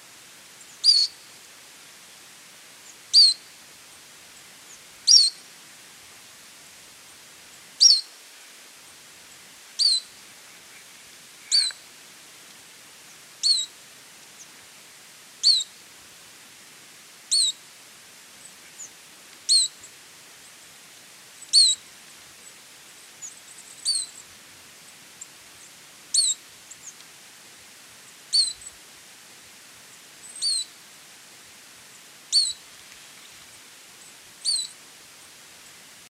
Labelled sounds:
Black-throated Thistletail (Asthenes harterti)
- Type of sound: call